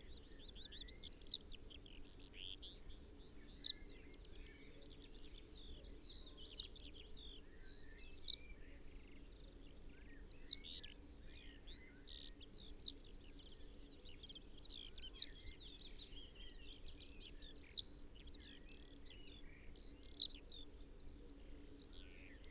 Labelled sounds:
Western Yellow Wagtail (Motacilla flava)